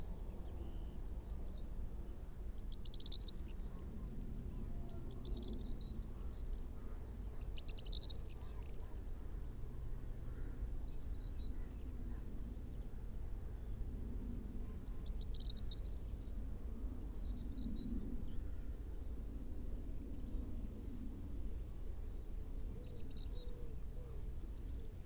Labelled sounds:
Corn Bunting (Emberiza calandra)
- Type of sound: song
- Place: Ryedale District (near West Heslerton), North Yorkshire, England, United Kingdom
- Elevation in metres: 160
- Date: 2017-04-05 07:25